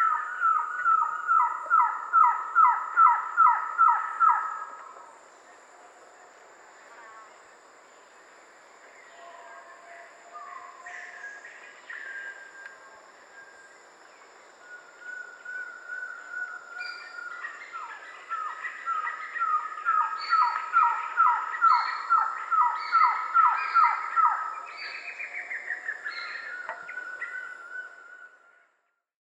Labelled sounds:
Green-backed Trogon (Trogon viridis)
- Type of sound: song